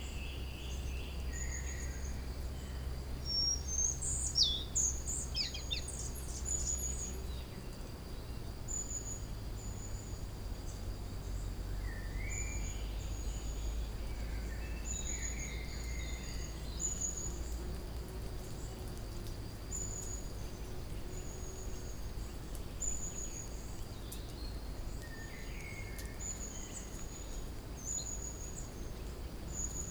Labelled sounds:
Collared Flycatcher (Ficedula albicollis)